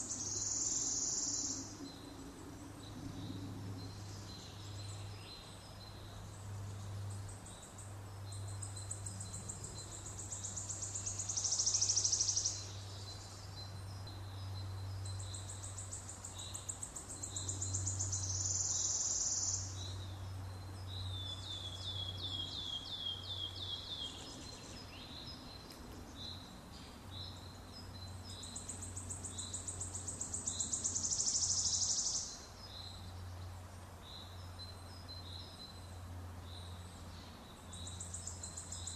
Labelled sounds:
Wood Warbler (Phylloscopus sibilatrix)